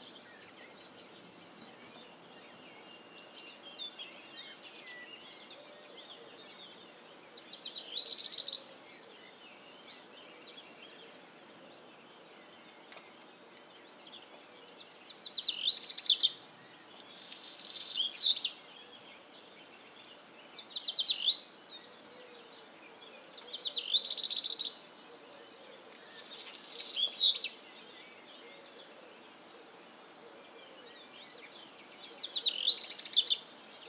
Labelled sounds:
Black Redstart (Phoenicurus ochruros)
- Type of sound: song